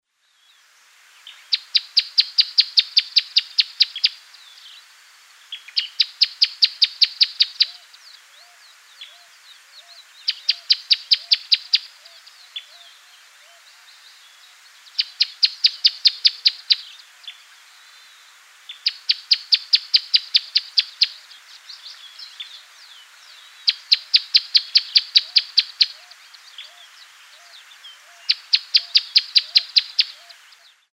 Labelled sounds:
Bolivian Earthcreeper (Tarphonomus harterti)
- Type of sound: song
- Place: Rio Tambo, Santa Cruz, Bolivia
- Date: 1997-03-25